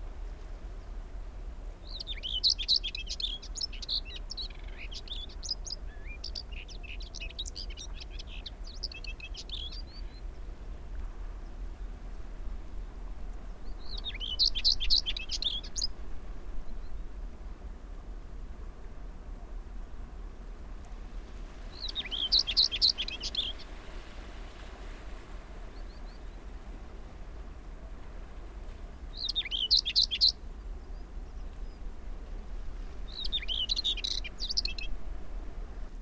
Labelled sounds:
Common Whitethroat (Curruca communis)
- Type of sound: song